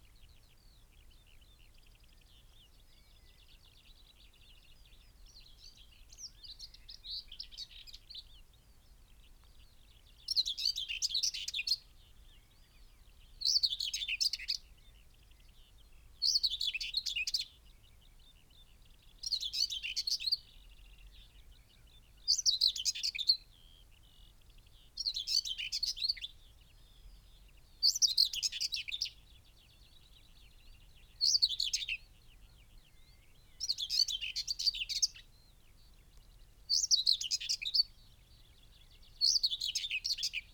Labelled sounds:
Common Whitethroat (Curruca communis)
- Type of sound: song